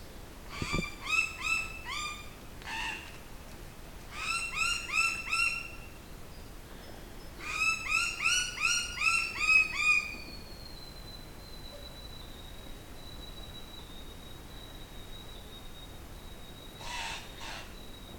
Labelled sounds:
Spangled Honeyeater (Melipotes ater)
- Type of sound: song
- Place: Teptep-Nankina Trail, Madang Province, Papua New Guinea
- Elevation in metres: 3000
- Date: 2016-05-05 14:00